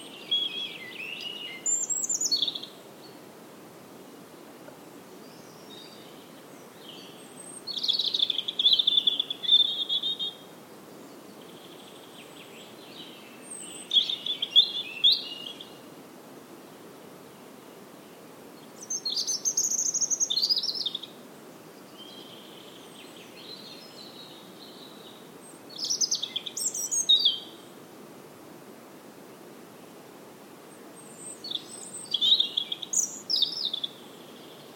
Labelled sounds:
European Robin (Erithacus rubecula)
- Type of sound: song